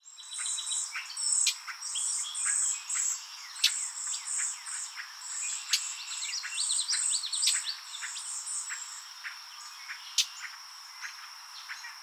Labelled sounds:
Cedar Waxwing (Bombycilla cedrorum)
- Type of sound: begging call
- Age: juvenile
- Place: Exton Park, Chester, Pennsylvania, United States
- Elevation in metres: 100
- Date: 2013-07-13 07:30
- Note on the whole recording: Calls heard from stand of willows surrounded by cattails and phragmites at the edge of a small lake. Adult bird seen repeatedly entering same area of foliage, presumably feeding young. Same as XC142477. Olympus LS-10S with wind jammer; high pass filter